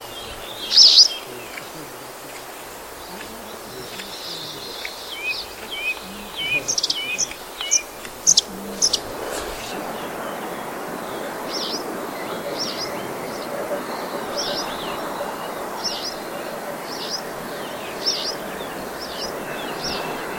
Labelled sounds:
Pink-rumped Rosefinch (Carpodacus waltoni)
- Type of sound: call
- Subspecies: waltoni
- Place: Lulang, Xizang, China
- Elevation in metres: 2900
- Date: 2014-07-15 17:30